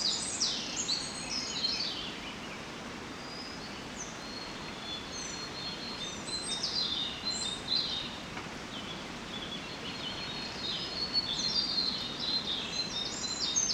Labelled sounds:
Eurasian Wren (Troglodytes troglodytes)
- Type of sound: song